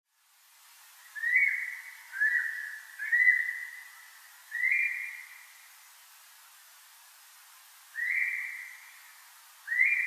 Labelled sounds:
Greater Spotted Eagle (Clanga clanga)
- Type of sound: call, song
- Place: Kose vald, Harjumaa, Estonia
- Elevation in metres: 80
- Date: 2017-04-16 10:24
- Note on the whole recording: In nesting area. Recorded from webcam Greater spotted eagle (Konnakotkas), Kose vald, Harjumaa, Estonia